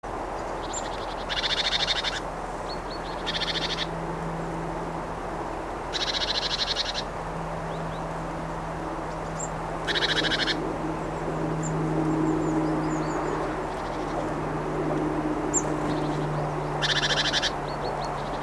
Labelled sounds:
Great Tit (Parus major)
- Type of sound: alarm call
- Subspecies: major
- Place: Cheboksary, gorod Cheboksary, Chuvashia Republic, Russian Federation
- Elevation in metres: 150
- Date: 2015-01-15 10:30